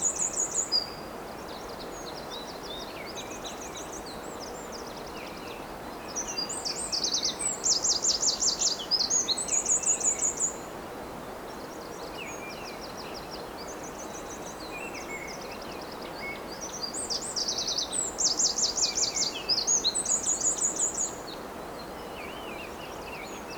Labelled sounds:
Eurasian Wren (Troglodytes troglodytes)
- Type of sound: song